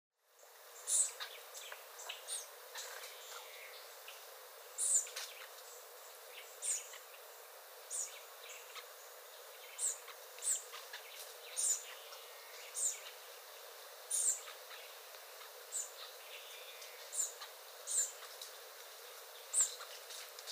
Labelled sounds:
Red-bellied Woodpecker (Melanerpes carolinus)
- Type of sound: call
- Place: National Key Deer Refuge, No Name Key, Monroe Co., Florida, United States
- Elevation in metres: 0
- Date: 2013-06-13 10:09
- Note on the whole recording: crawling on ground under trees, presumed juvenile, it seems to sound and behave like a juvenile, I could barely see it in the dense vegitation, presumed adult seemed to be feeding it